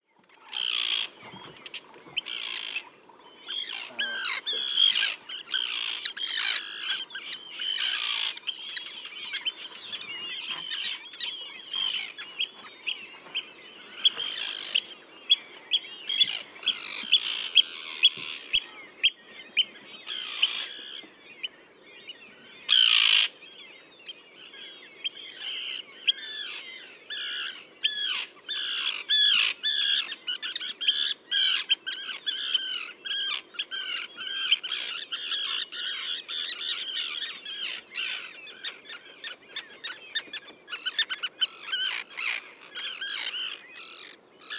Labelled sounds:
Common Tern (Sterna hirundo)
- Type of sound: alarm call, call, flight call
- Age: adult
- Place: Skjelsviksjøen, Bindal Municipality, Nordland, Norway
- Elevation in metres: 0
- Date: 2021-06-03 19:00